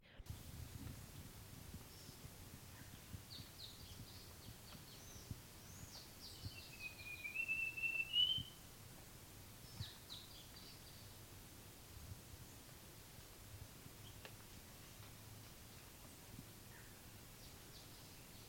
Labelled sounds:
Russet-crowned Warbler (Myiothlypis coronata)
- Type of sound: song
- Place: Nariño, Ricaurte, Reserva Natural La Planada, Al sur de Ricaurte, Colombia
- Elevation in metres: 1800
- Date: 1992-06-21